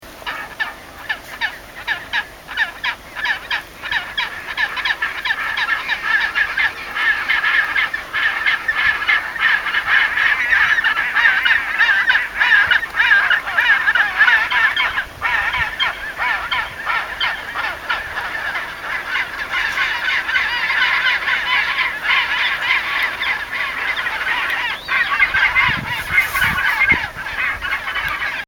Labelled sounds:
Chinstrap Penguin (Pygoscelis antarcticus)
- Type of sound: call
- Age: adult
- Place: Orne Harbour, Antarctic Peninsula, Antarctica
- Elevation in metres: 0
- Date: 2012-01-27 10:00
- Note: Edge of Chinstrap Penguin colony. Recorded with Canon Ixus 80 camera; sound track stripped out from .avi file with Audacity to aiff file, normalized then converted to mp3